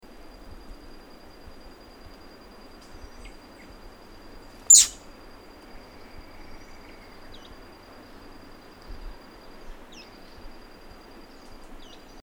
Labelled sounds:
Ceara Gnateater (Conopophaga cearae)
- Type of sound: call
- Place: Areia, Paraíba, Brazil
- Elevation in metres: 550
- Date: 2014-09-26 07:00